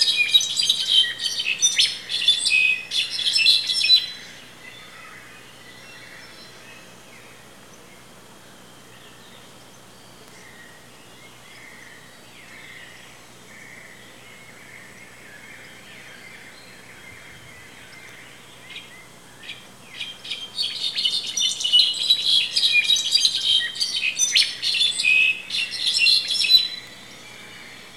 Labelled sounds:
Brown-backed Solitaire (Myadestes occidentalis)
- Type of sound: song